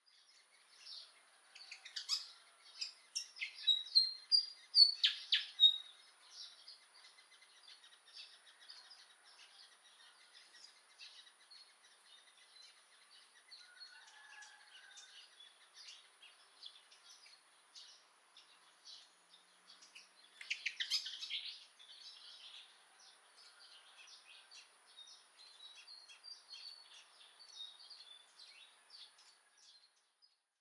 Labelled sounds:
Malaysian Pied Fantail (Rhipidura javanica)
- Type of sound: call, song
- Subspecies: longicauda
- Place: Ban Phonpapao, Vientiane, Vientiane Prefecture, Laos
- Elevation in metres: 170
- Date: 2020-03-24 06:30